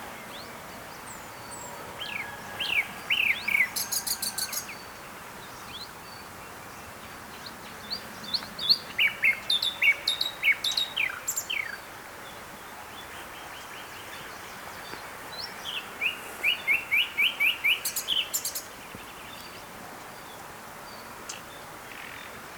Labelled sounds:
Common Nightingale (Luscinia megarhynchos)